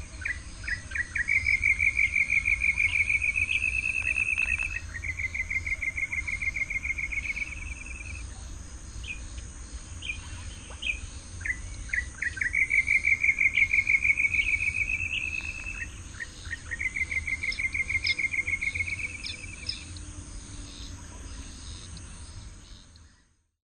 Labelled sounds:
White-winged Swamp Warbler (Bradypterus carpalis)